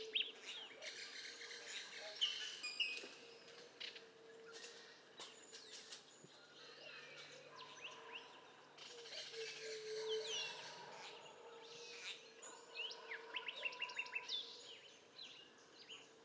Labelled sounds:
Mexican Cacique (Cassiculus melanicterus)
- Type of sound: call